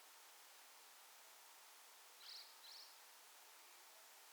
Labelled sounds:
Ring Ouzel (Turdus torquatus)
- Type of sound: nocturnal flight call
- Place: Osona (near Prats de Lluçanès), Barcelona, Catalunya, Spain
- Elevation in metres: 700
- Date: 2021-10-09 02:42